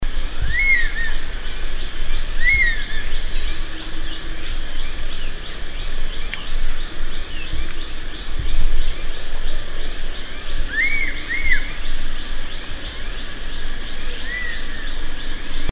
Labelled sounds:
Crested Serpent Eagle (Spilornis cheela)
- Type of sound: flight call
- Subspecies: burmanicus
- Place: Seima Biodiversity Conservation Area - ONP Trail, Cambodia
- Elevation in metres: 130
- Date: 2012-03-20 16:00
- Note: Not seen. Most likely the same bird as on XC100490